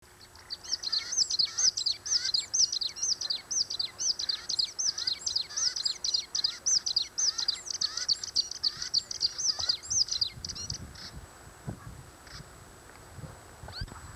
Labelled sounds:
Long-tailed Reed Finch (Donacospiza albifrons)
- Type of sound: duet, song
- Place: RPPN Pontal da Barra - Pelotas, Rio Grande do Sul, Brazil
- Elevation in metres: 0
- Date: 2008-07-20 09:00